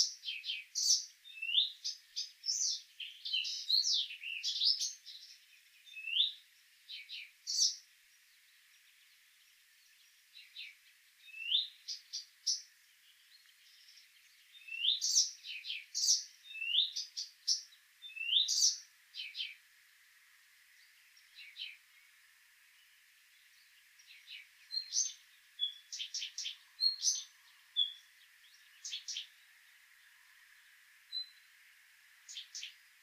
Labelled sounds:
Blyth's Reed Warbler (Acrocephalus dumetorum)
- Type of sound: song